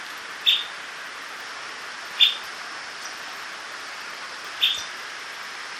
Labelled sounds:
Olivaceous Woodcreeper (Sittasomus griseicapillus)
- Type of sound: call
- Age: adult
- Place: Pirenópolis, Goiás, Sítio lavrinhas, Brazil
- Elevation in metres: 1100
- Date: 2021-12-27 11:50